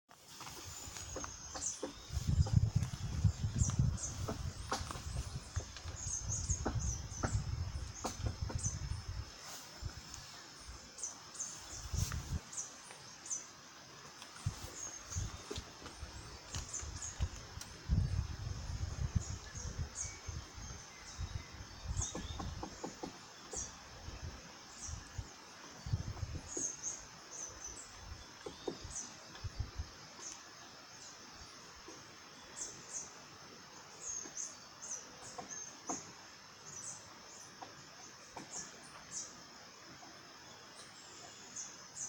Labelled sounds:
Lineated Woodpecker (Dryocopus lineatus)
- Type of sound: pecking a dry branch while searching for food
- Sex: male
- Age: adult
- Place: El Valle de Antón, Coclé Province, Panama
- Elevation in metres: 600
- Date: 2022-01-08 07:15